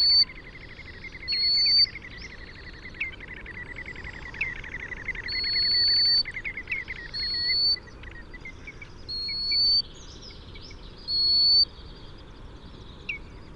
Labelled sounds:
Common Sandpiper (Actitis hypoleucos)